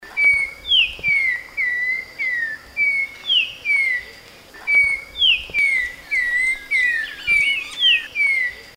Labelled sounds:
Spot-breasted Oriole (Icterus pectoralis)
- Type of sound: song
- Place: La Ensenada, Costa Rica
- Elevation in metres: 10
- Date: 2014-01-16 09:30